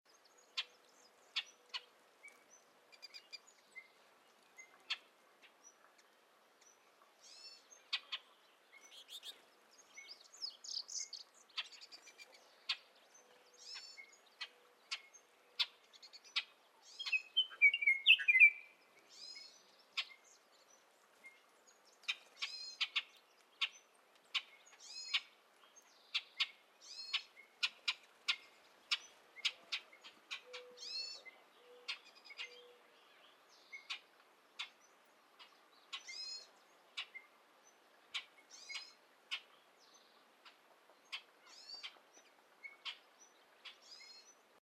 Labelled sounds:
Scott's Oriole (Icterus parisorum)
- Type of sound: call, song
- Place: Portal, Arizona, United States
- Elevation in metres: 1400
- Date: 2009-04-29 12:47